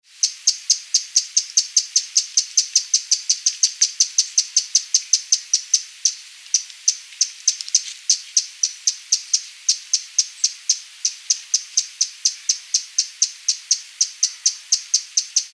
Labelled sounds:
White-throated Hummingbird (Leucochloris albicollis)
- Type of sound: song
- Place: Lomas de Zamora, Buenos Aires, Argentina
- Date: 2004-09-11